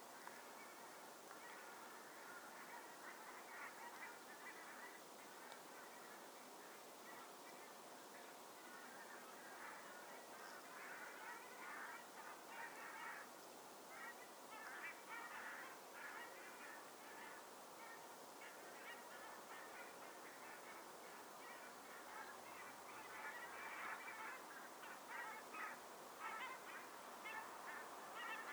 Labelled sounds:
Barnacle Goose (Branta leucopsis)
- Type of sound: nocturnal flight call